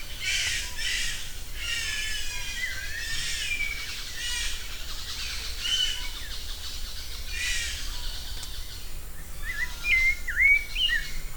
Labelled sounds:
Clay-colored Thrush (Turdus grayi)